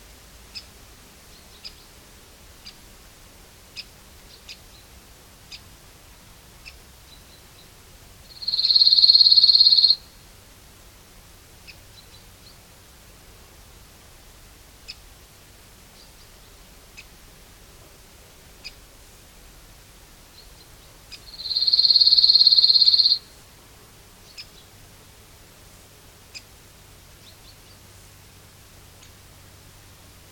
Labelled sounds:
Cirl Bunting (Emberiza cirlus)
- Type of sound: song